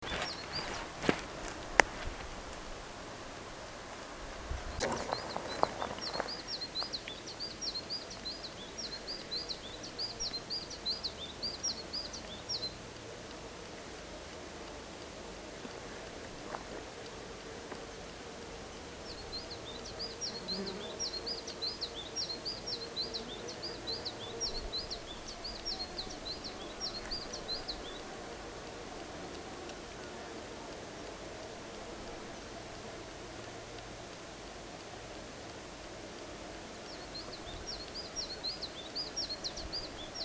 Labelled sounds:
Common Chiffchaff (Phylloscopus collybita)
- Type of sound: song
- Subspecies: tristis
- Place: Khonuu, Momskiy Natsional'nyy Ulus, Respublika Sakha (Yakutiya), Russian Federation
- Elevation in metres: 190
- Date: 2021-06-03 17:00